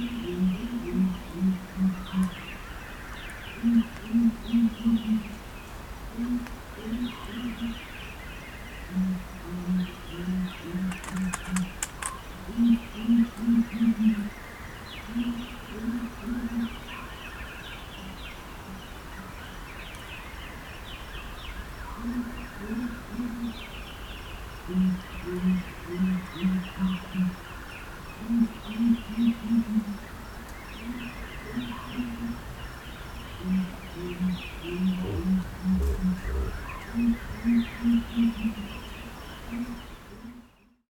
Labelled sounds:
Southern Ground Hornbill (Bucorvus leadbeateri)